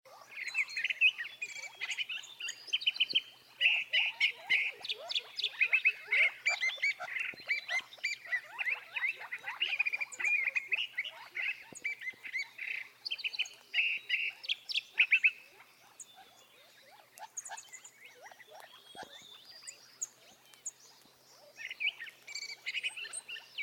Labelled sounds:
Curve-billed Thrasher (Toxostoma curvirostre)
- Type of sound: song
- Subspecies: celsum
- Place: Portal, Arizona, United States
- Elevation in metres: 1400
- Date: 2006-01-25 08:00